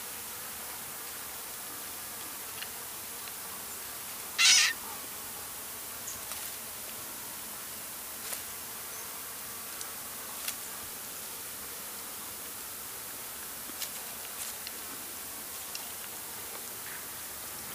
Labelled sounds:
Black-capped Gnatcatcher (Polioptila nigriceps)
- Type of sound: call